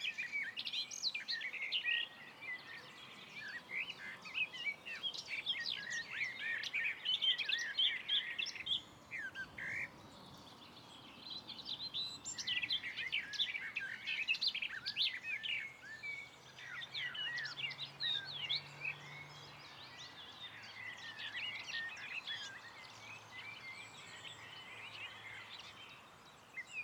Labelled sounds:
Garden Warbler (Sylvia borin)
- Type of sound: song